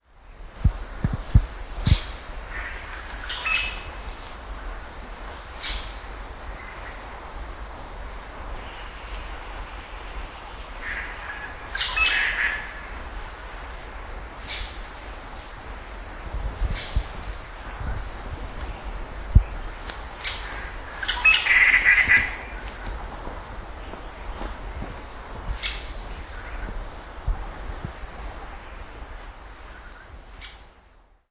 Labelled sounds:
Grey Treepie (Dendrocitta formosae)
- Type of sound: song
- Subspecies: sinica
- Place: Heyuan, Guangdong, China
- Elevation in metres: 400
- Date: 2013-07-25 09:30